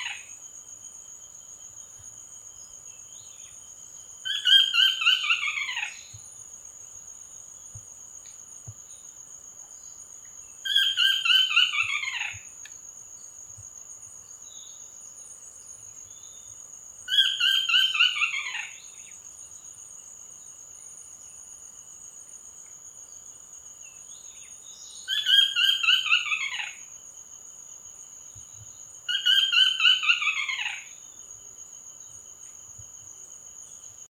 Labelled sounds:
Buff-throated Foliage-gleaner (Automolus ochrolaemus)
- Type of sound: song